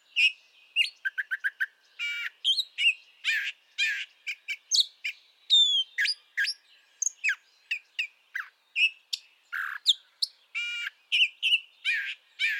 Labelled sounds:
Ocellated Thrasher (Toxostoma ocellatum)
- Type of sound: song